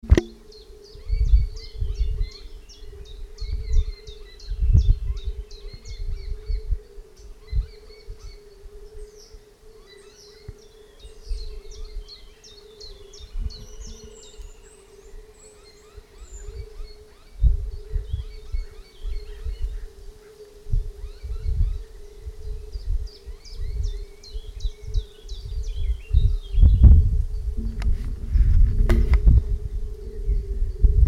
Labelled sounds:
Little Grebe (Tachybaptus ruficollis)
- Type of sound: call
- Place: Gmina Milicz (near Stawno), milicki, Województwo dolnośląskie, Poland
- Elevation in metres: 110
- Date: 2016-04-29 18:00